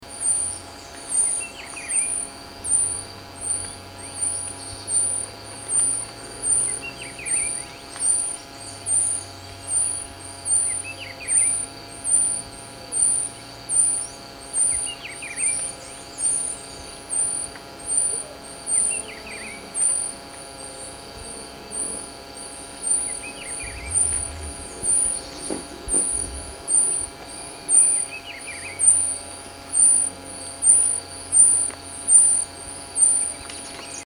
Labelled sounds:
Blue-chinned Sapphire (Chlorestes notata)
- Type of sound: song
- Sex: male
- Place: Santa Rita, Santa Rita, Paraiba, Brazil
- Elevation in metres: 70
- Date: 2018-09-04 05:30